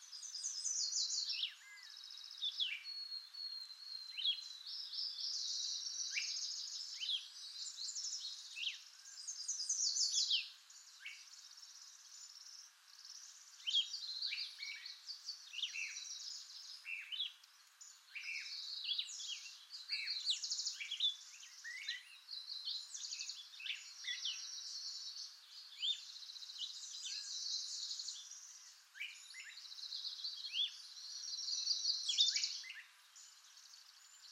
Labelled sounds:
Plumbeous Vireo (Vireo plumbeus)
- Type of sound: song